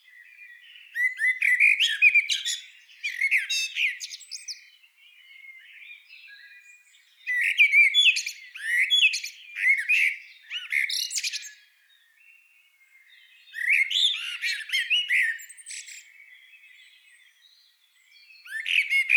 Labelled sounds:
Common Blackbird (Turdus merula)
- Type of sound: dawn song